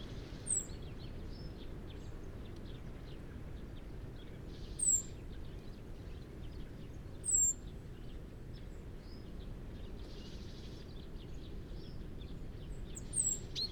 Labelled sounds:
Coal Tit (Periparus ater)
- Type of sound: call